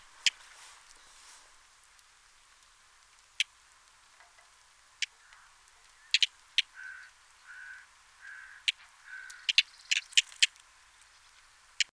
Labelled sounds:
Northern Wheatear (Oenanthe oenanthe)
- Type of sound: alarm call